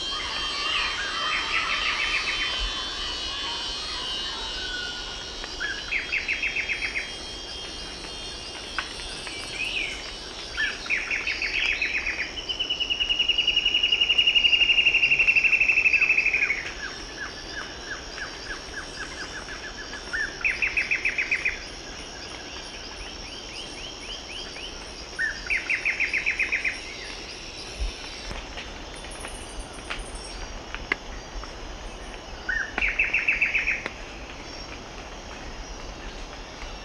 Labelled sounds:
White-browed Antbird (Myrmoborus leucophrys)
- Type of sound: song